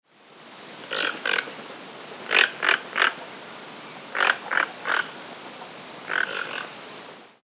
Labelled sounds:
Toco Toucan (Ramphastos toco)
- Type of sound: call
- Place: Acambuco, Tartagal, Salta, Argentina
- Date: 2005-07-10